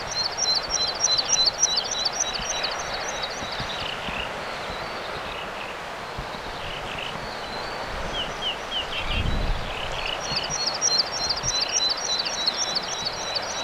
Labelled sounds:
Meadow Pipit (Anthus pratensis)
- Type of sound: song
- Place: Gedser Odde, Gedser Point, most southern point of Scandinavia, Denmark
- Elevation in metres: 8
- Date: 2014-07-06 04:38
- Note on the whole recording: Singing from ground. Second brood with nestlings